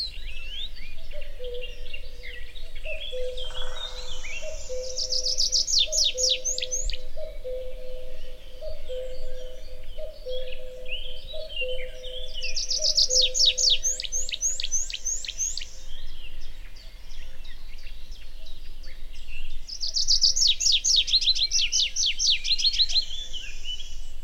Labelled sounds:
Tree Pipit (Anthus trivialis)
- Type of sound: song